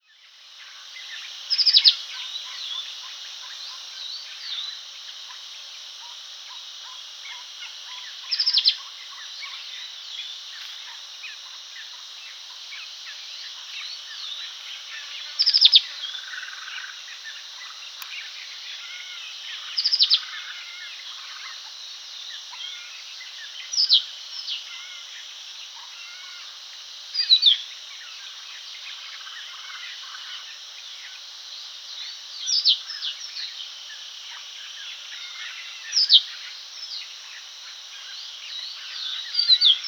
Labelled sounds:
Whiskered Yuhina (Yuhina flavicollis)
- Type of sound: song
- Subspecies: flavicollis
- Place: Kalsee Eco-Lodge, Annapurna, Pokhara, Nepal
- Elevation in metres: 1900
- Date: 2023-10-29 14:36